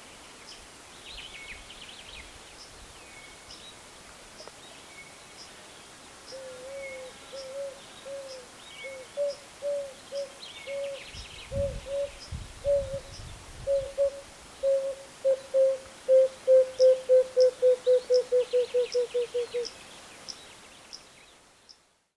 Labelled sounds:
Emerald-spotted Wood Dove (Turtur chalcospilos)
- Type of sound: song